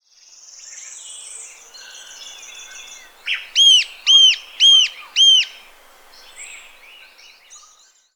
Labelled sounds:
Grey-capped Tyrannulet (Phyllomyias griseocapilla)
- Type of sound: song
- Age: adult
- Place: São Francisco de Paula, Rio Grande do Sul, Brazil
- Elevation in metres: 900
- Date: 2021-10-27 06:33
- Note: Lone bird briefly foraging on top of tree on edge of trail in montane Araucaria forest, and singing sporadically while making long flights through the canopy